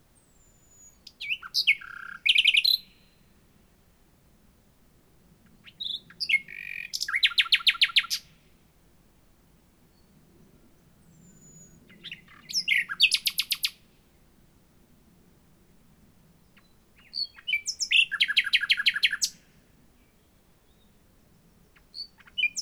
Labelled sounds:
Common Nightingale (Luscinia megarhynchos)
- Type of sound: song
- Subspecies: megarhynchos
- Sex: male
- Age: adult
- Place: Diósjenő, Rétság District, Nógrád County, Hungary
- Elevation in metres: 240
- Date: 2015-04-30 23:40
- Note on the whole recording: Not modified. Hedge along a field road. Same bird as on XC859194